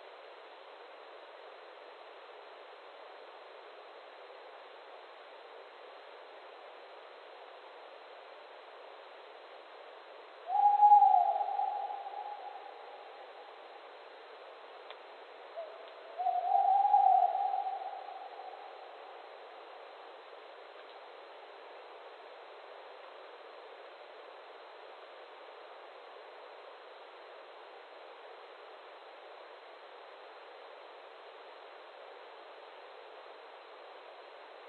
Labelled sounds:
Tawny Owl (Strix aluco)
- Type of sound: song